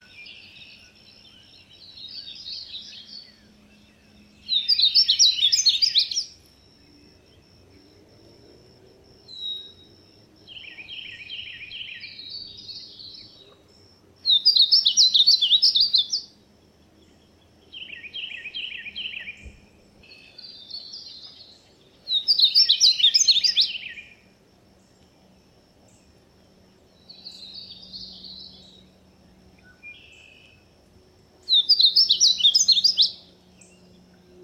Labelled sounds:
Painted Bunting (Passerina ciris)
- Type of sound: song
- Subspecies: ciris
- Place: Townsend, McIntosh, Georgia, United States
- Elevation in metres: 10
- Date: 2014-05-23 09:30
- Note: Breeding resident population in national wildlife refuge. Inhabits deciduous trees near tidal marsh land. This bird was responding to the song of one more distant